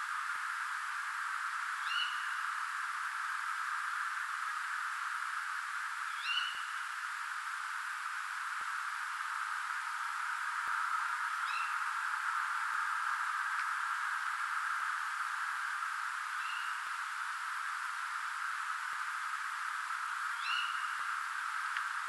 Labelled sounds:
Tawny Owl (Strix aluco)
- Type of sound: call